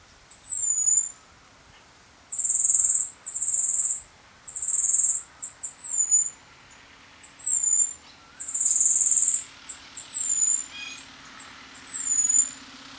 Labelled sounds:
Small Minivet (Pericrocotus cinnamomeus)
- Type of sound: song
- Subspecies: vividus
- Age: adult
- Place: Talat Khwan (near Nonthaburi), Mueang Nonthaburi District, Nonthaburi, Thailand
- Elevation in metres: 0
- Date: 2023-11-17 13:59